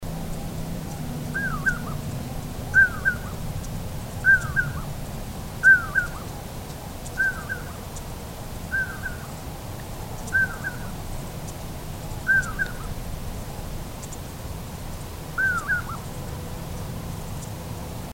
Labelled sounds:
Common Poorwill (Phalaenoptilus nuttallii)
- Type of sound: call
- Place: South Mountain - Pima Canyon, Maricopa County, Arizona, United States
- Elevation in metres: 440
- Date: 2014-06-20 20:26